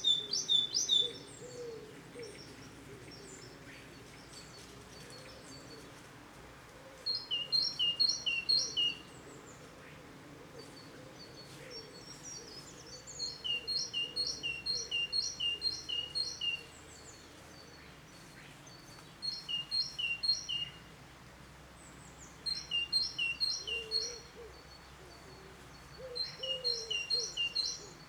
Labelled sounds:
Great Tit (Parus major)
- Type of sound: song